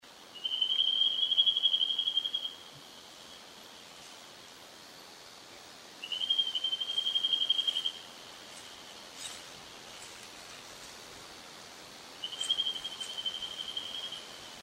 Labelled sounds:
Trilling Gnatwren (Ramphocaenus melanurus)
- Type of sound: song
- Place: Estação Ecológica de Murici, Alagoas, Brazil
- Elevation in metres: 110
- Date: 2015-11-26 07:00